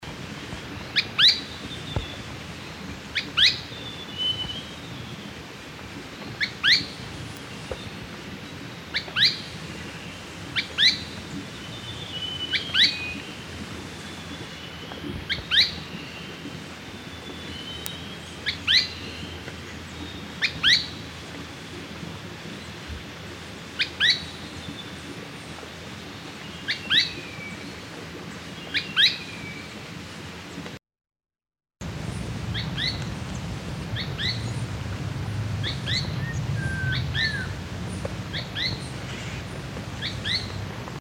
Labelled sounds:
Azara's Spinetail (Synallaxis azarae)
- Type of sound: song
- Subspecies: media
- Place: Pichincha: Tandayapa ridge 3 km SSW Tandayapa, Ecuador
- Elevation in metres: 2250
- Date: 1997-03-25 07:00